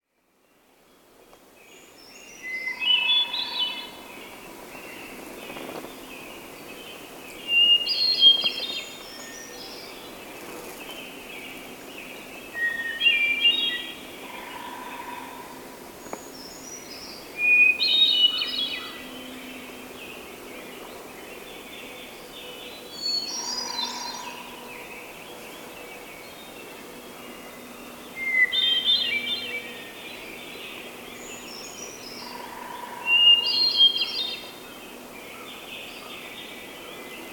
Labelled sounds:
Hermit Thrush (Catharus guttatus)
- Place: Dromore Trail South Loop, Canada
- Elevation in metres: 20
- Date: 2021-04-30 06:29